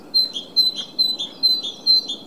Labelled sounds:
Great Tit (Parus major)
- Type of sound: song
- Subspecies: major
- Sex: male
- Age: adult
- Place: Urdenbacher Kämpen, Düsseldorf, Nordrhein-Westfalen, Germany
- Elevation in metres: 40
- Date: 2022-04-28 08:00